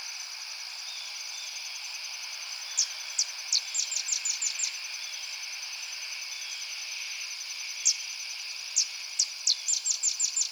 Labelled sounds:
Sedge Wren (Cistothorus stellaris)
- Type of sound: song